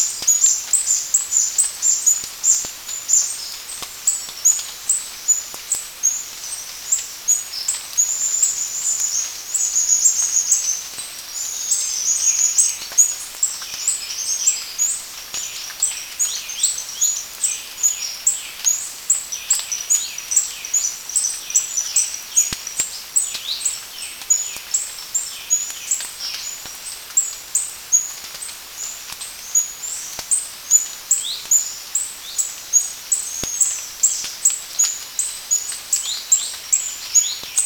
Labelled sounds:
Tawny-bellied Hermit (Phaethornis syrmatophorus)
- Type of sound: song